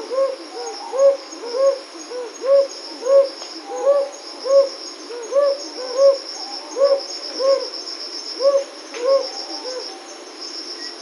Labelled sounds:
Northern Boobook (Ninox japonica)
- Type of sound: song